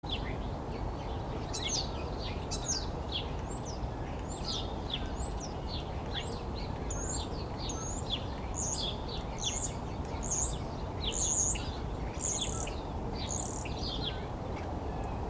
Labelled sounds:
Common Starling (Sturnus vulgaris)
- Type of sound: song
- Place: Oyster Bay (near Lattingtown), Nassau, New York, United States
- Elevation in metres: 10
- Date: 2015-03-12 09:30